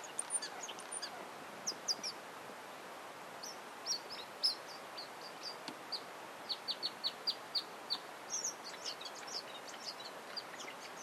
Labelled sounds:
Malachite Sunbird (Nectarinia famosa)